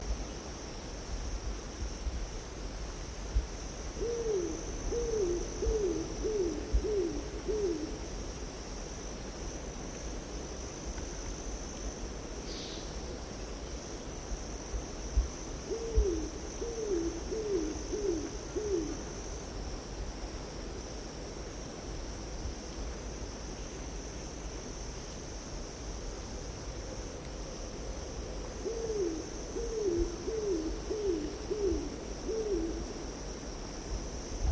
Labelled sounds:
Pink-headed Imperial Pigeon (Ducula rosacea)
- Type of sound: song
- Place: Lore, East Timor
- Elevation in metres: 40
- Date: 2005-05-11